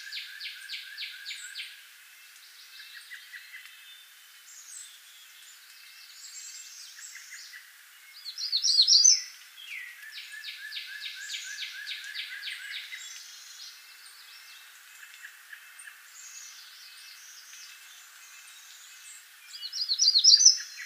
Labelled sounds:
Magnolia Warbler (Setophaga magnolia)
- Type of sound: song